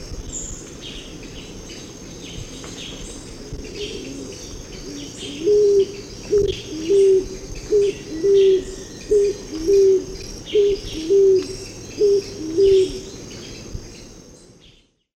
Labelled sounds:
Scaled Pigeon (Patagioenas speciosa)
- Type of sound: song